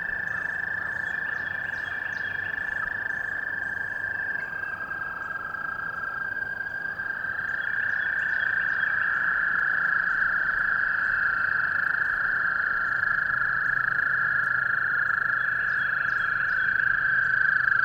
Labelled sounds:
American Toad (Anaxyrus americanus)
- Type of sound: advertisement call